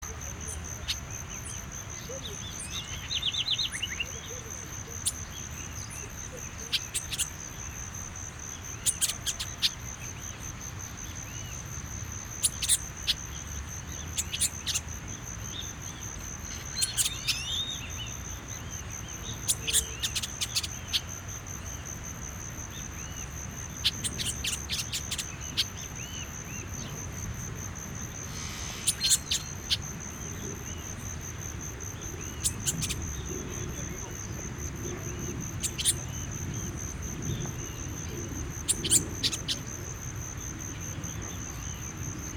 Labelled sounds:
Scarlet-rumped Tanager (Ramphocelus passerinii)
- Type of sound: call
- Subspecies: passerinii
- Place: La Fortuna, San Carlos, Provincia de Alajuela, Costa Rica
- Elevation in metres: 800
- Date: 2017-01-13 06:30